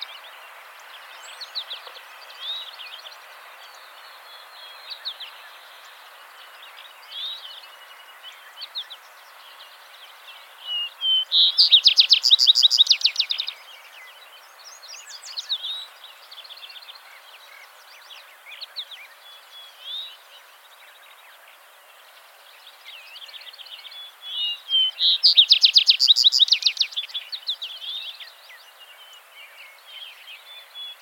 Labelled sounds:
Vesper Sparrow (Pooecetes gramineus)
- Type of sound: song